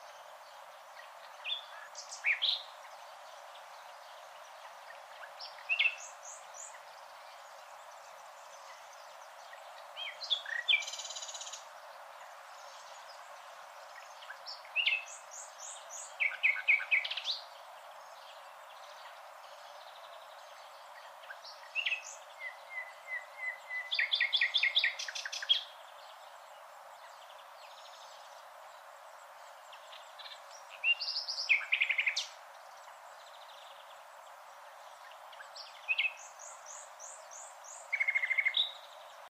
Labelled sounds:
Common Nightingale (Luscinia megarhynchos)
- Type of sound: song